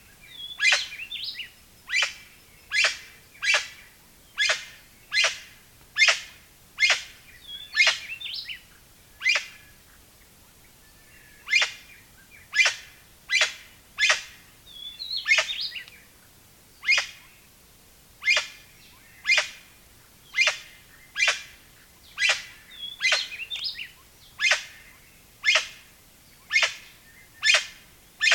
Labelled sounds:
Colombian Chachalaca (Ortalis columbiana)
- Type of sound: call